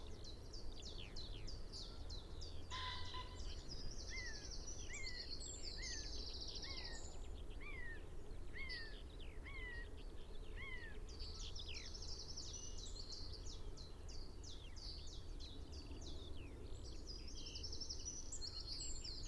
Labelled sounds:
Eurasian Jay (Garrulus glandarius)
- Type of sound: call